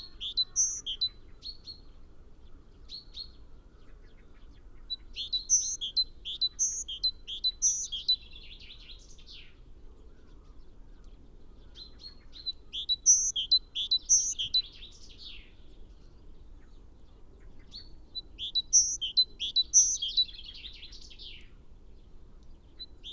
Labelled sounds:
Great Tit (Parus major)